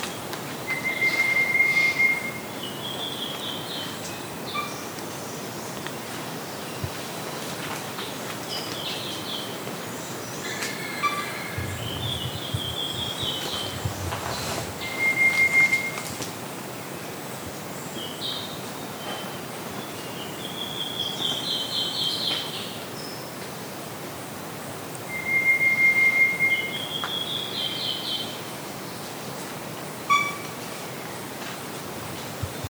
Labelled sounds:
Ashy Robin (Heteromyias albispecularis)
- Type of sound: song